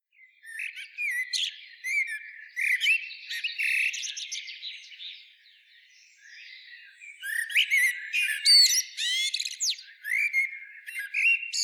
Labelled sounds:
Common Blackbird (Turdus merula)
- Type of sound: song
- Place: Essen-Werden, Ruhrgebiet, Nordrhein-Westfalen, Germany
- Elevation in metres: 90
- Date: 2016-06-18 04:49